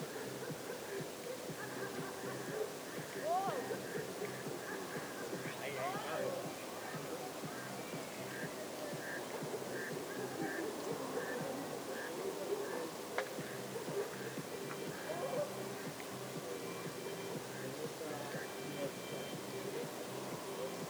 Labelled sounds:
Mallard (Anas platyrhynchos)
- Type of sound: nocturnal flight call